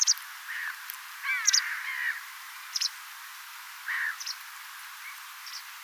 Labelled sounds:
White Wagtail (Motacilla alba)
- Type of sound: flight call
- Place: Brandenburg (near Zehdenick), Brandenburg, Germany
- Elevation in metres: 50
- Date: 2017-03-11 15:00